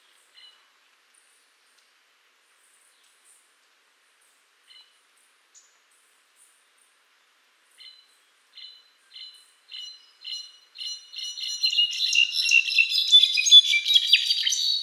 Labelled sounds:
Brown-backed Solitaire (Myadestes occidentalis)
- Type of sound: song